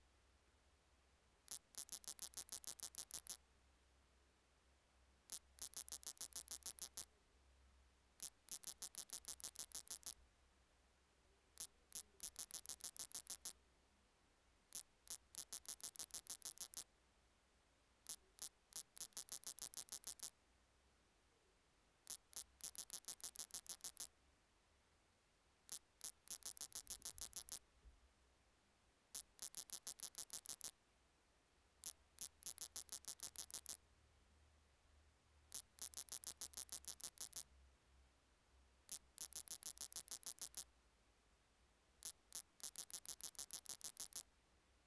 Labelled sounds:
Aegean Bright Bush-cricket (Poecilimon aegaeus)
- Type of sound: calling song